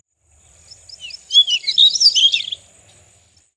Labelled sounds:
Pied Bush Chat (Saxicola caprata)
- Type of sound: song
- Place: Thaton, Chiang Mai, Thailand
- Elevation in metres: 440
- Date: 2016-03-05 17:00